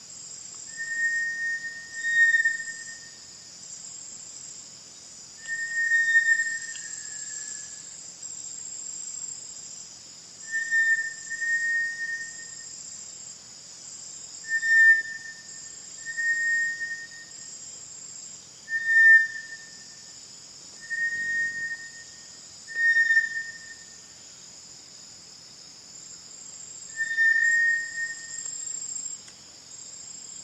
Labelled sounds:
Cinereous Tinamou (Crypturellus cinereus)